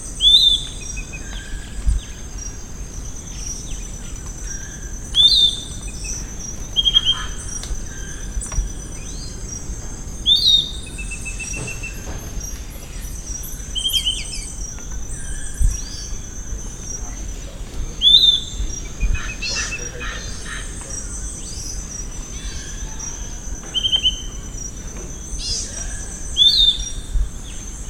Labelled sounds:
Piratic Flycatcher (Legatus leucophaius)
- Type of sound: call